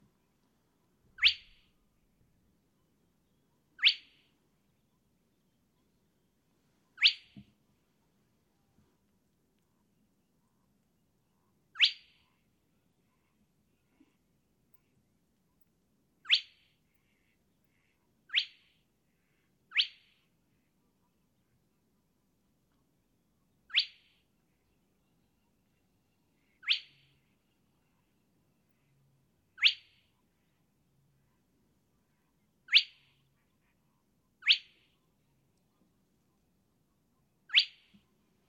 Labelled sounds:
Spotted Crake (Porzana porzana)
- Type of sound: song
- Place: Nyköping Municipality, Södermanlands län, Sweden
- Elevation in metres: 10
- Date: 2020-05-03 21:30